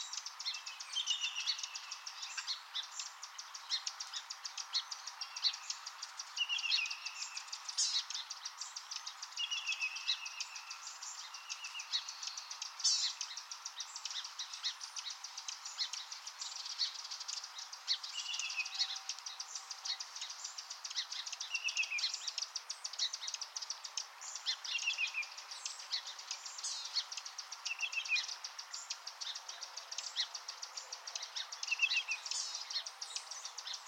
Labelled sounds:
Greater Yellowlegs (Tringa melanoleuca)
- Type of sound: call
- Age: adult
- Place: Mesa, Maricopa County, Arizona, United States
- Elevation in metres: 400
- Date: 2019-12-09 10:46